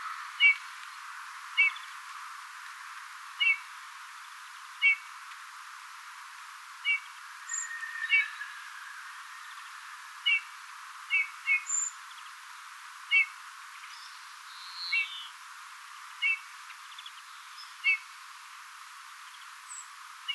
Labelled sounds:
Eurasian Bullfinch (Pyrrhula pyrrhula)
- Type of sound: call
- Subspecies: pyrrhula
- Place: Berlin, Berlin, Germany
- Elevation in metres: 80
- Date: 2017-02-26 16:00